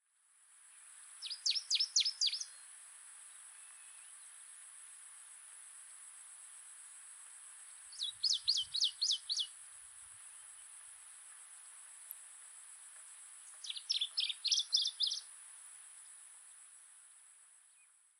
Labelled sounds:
Dusky Warbler (Phylloscopus fuscatus)
- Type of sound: song
- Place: That Luang lake & fields, Vientiane Prefecture, Laos
- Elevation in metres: 170
- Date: 2022-04-01 08:00
- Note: Singing on wintering grounds prior to return migration